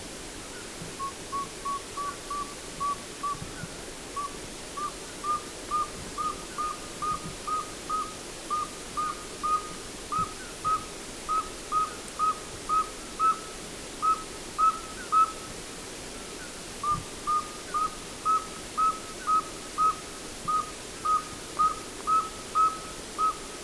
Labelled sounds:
Northern Saw-whet Owl (Aegolius acadicus)
- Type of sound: song